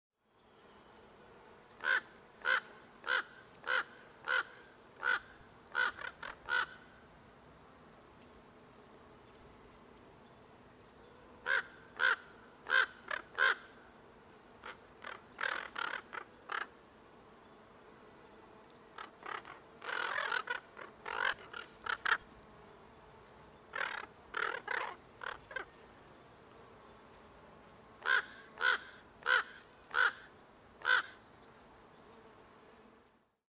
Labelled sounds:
Northern Raven (Corvus corax)
- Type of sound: flight call
- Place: Monument Rd and nearby trails, Tijuana River Valley, San Diego, California, United States
- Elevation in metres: 10
- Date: 2020-07-19 08:46
- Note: seven in flight, a pair interacted in middle of recording